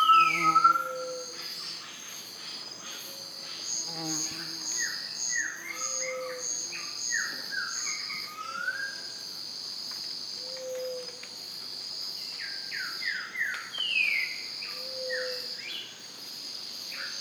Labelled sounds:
Undulated Tinamou (Crypturellus undulatus)
- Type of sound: song